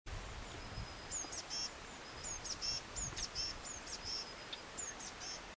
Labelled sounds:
Eurasian Blue Tit (Cyanistes caeruleus)
- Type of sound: song
- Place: parque natural sierra norte, sevilla, andalucía, Spain
- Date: 2015-05-01